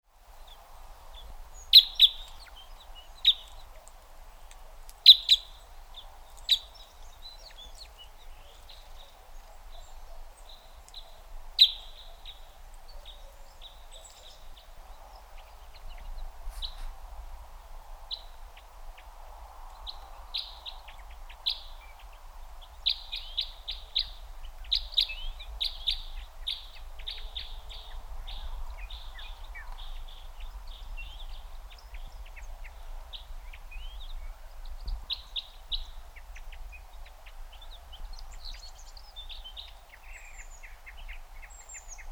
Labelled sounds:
Red Crossbill (Loxia curvirostra)
- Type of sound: call, flight call, song
- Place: Gmina Lipowiec Kościelny, mławski, mazowieckie, Poland
- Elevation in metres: 170
- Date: 2017-01-19 10:00
- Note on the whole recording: Three vocal types of flight call - C,X and probably B (Robb 2000)